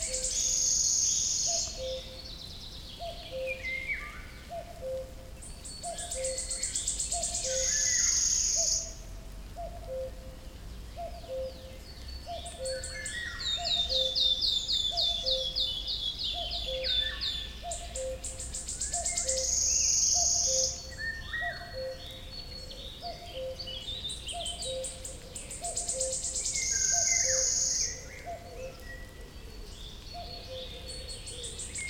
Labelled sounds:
Wood Warbler (Phylloscopus sibilatrix)
- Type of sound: song